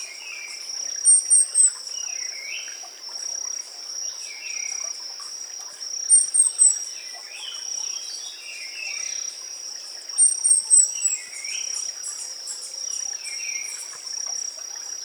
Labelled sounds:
Ecuadorian Piedtail (Phlogophilus hemileucurus)
- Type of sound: song
- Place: Nuevo Mundo, Resguardo Indígena Jardín de la Sierra, Orito, Putumayo, Colombia
- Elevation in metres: 1200
- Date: 2019-01-03 07:30